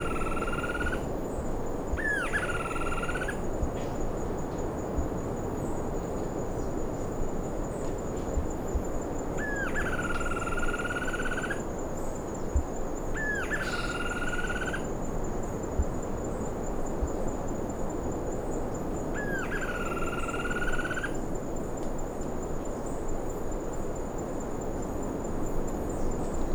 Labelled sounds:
Kofiau Paradise Kingfisher (Tanysiptera ellioti)
- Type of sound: song
- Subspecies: ellioti
- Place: Kofiau, Indonesia
- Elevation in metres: 40
- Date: 2017-03-15